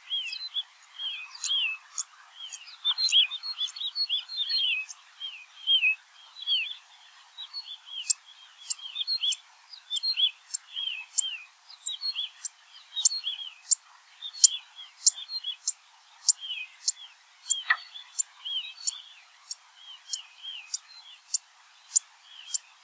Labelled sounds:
Socotra Cisticola (Cisticola haesitatus)
- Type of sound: song